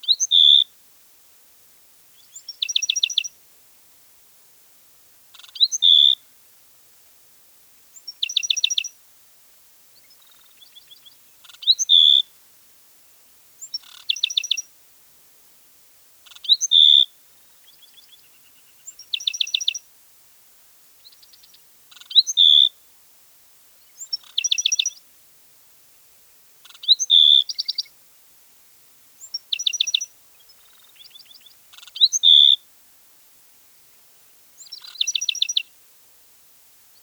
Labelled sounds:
Black-throated Sparrow (Amphispiza bilineata)
- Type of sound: song